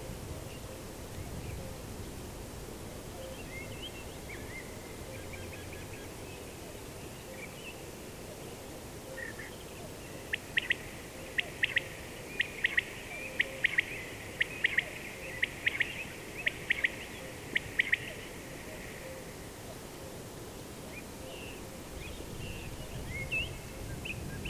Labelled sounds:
Common Quail (Coturnix coturnix)
- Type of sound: song